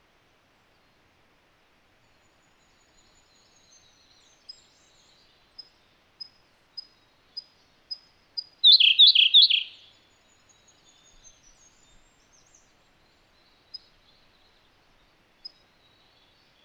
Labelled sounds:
Siberian Blue Robin (Larvivora cyane)
- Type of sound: song